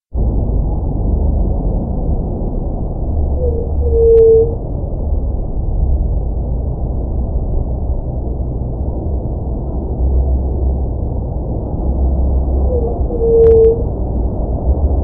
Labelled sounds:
White-tipped Dove (Leptotila verreauxi)
- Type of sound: song
- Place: Salto, Salto, Uruguay
- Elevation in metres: 40
- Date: 2016-04-26 10:30